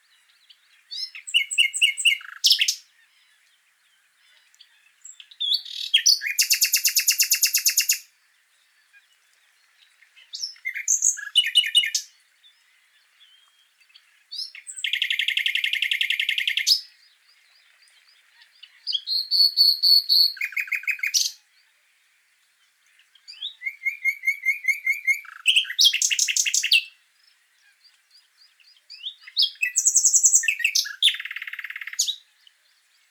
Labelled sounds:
Common Nightingale (Luscinia megarhynchos)
- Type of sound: song